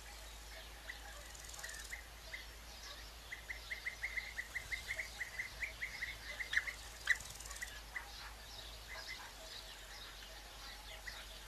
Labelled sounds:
European Bee-eater (Merops apiaster)